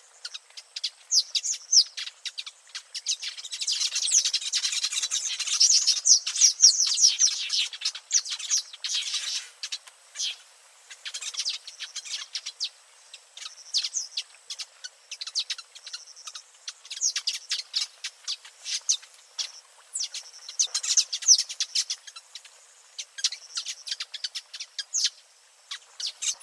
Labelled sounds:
Black-headed Weaver (Ploceus melanocephalus)